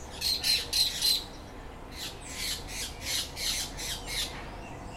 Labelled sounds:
Plain Parakeet (Brotogeris tirica)
- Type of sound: call
- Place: Tijuca, Teresópolis, Rio de Janeiro, Brazil
- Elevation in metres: 900
- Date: 2016-10-29 09:00